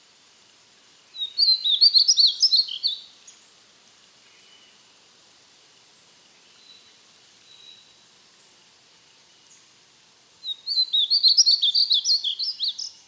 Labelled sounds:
Painted Bunting (Passerina ciris)
- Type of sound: song